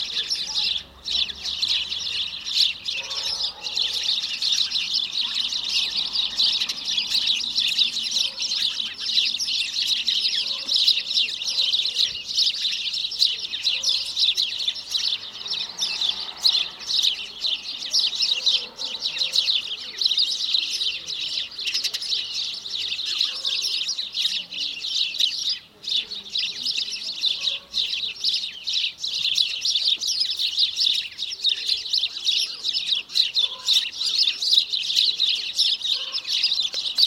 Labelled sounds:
House Sparrow (Passer domesticus)
- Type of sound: call